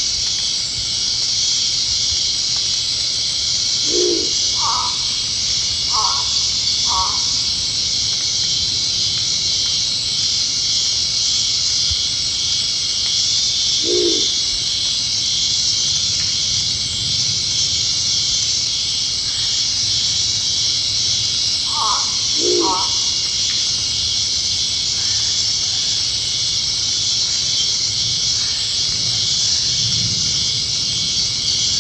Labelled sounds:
Crested Owl (Lophostrix cristata)
- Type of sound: song